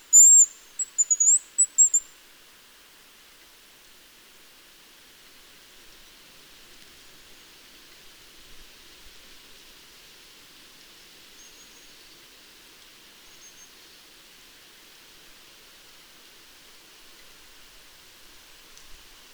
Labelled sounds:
Hazel Grouse (Tetrastes bonasia)
- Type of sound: song